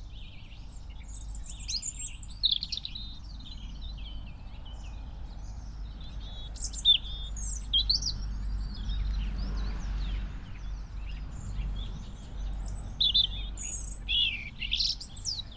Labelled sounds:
European Robin (Erithacus rubecula)
- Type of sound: song